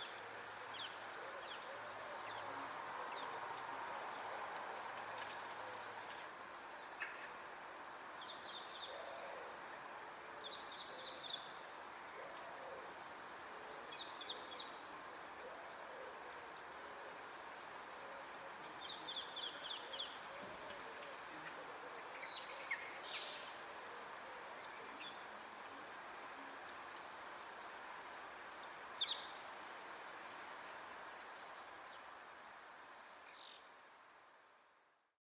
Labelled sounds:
Rose-ringed Parakeet (Psittacula krameri)